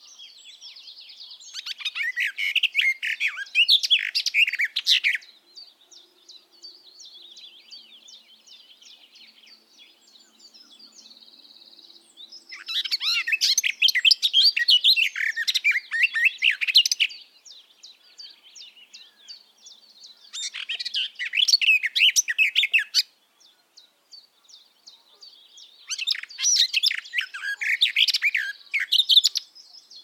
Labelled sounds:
Garden Warbler (Sylvia borin)